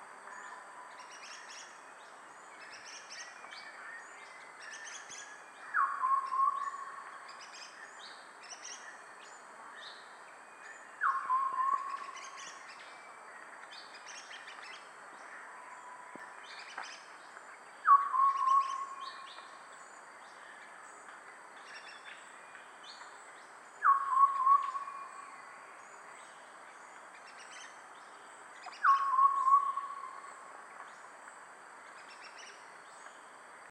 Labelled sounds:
Sunda Scimitar Babbler (Pomatorhinus bornensis)
- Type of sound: song